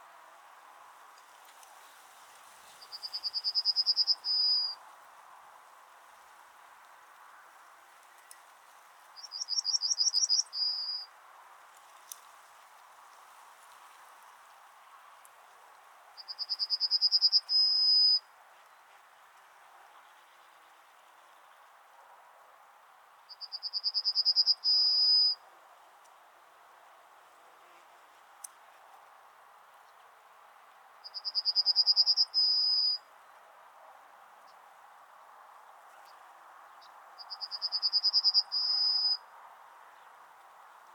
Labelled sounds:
Yellowhammer (Emberiza citrinella)